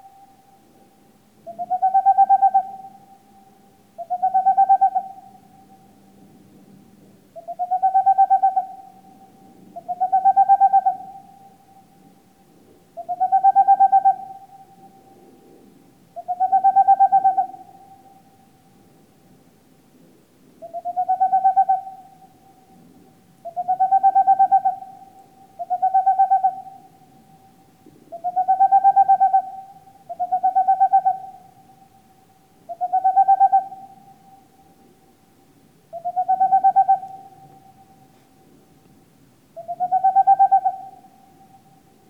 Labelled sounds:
Boreal Owl (Aegolius funereus)
- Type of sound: song